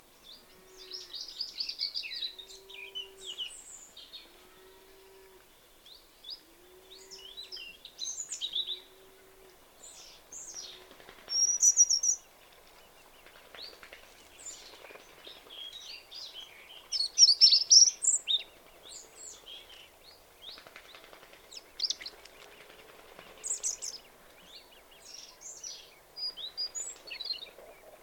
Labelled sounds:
European Robin (Erithacus rubecula)
- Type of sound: subsong
- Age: juvenile
- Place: Hensies, Hainaut, Wallonie, Belgium
- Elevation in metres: 20
- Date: 2020-09-03 17:00
- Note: Telinga Pro 5 + Mixpre 3. +10dB, HP Filter 1000Hz, -6dB